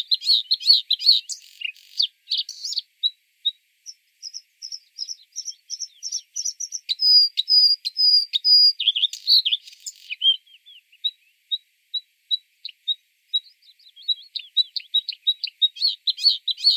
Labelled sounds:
Bluethroat (Luscinia svecica)
- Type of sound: song